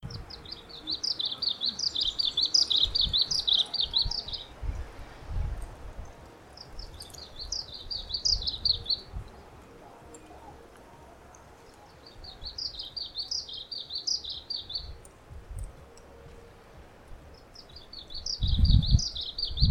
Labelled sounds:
Red-faced Crombec (Sylvietta whytii)
- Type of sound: song
- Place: Lake Elementaita, Kenya
- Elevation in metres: 1800
- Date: 2015-06-26 12:30